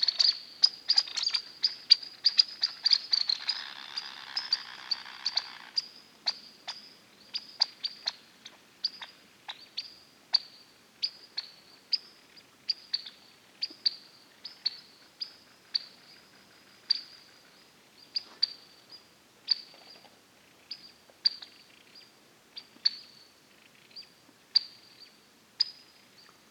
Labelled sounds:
Black-fronted Dotterel (Elseyornis melanops)
- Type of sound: call